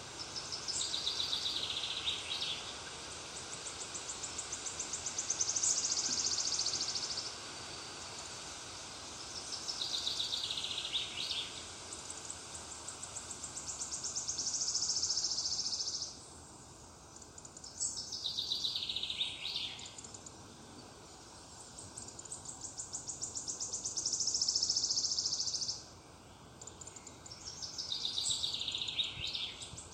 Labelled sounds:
Wood Warbler (Phylloscopus sibilatrix)
- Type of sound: song